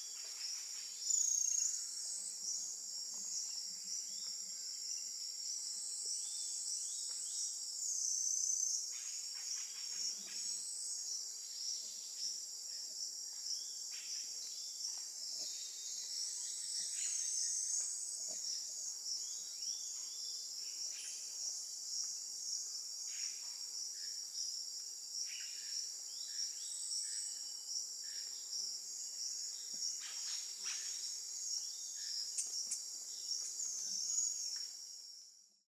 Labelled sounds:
Golden-crowned Spadebill (Platyrinchus coronatus)
- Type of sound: song